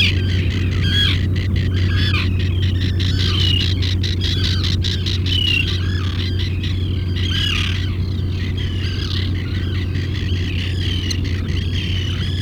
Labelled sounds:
Common Tern (Sterna hirundo)
- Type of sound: call